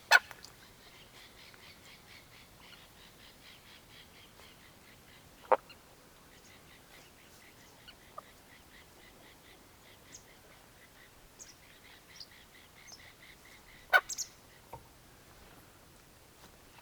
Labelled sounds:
Black-headed Gull (Chroicocephalus ridibundus)